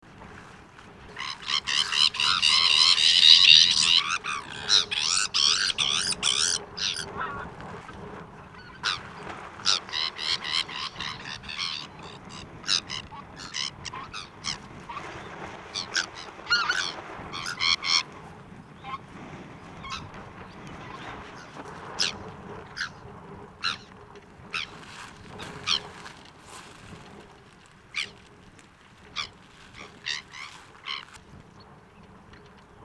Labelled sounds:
Sabine's Gull (Xema sabini)
- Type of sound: call
- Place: Freshwater Lake, Barrow, North Slope Borough, Alaska, United States
- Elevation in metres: 10
- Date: 2014-06-15 20:00
- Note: natural vocalizations; various calls from a group of three adult birds foraging over a small melt pool at the very end of the road, surrounded by high snow banks and adjacent to a large frozen lake and wet tundra. All three birds are interacting at the beginning of the cut, and at least one of them is perched and giving a 'long call', while most of the calls in the rest of the cut are given in flight and are shorter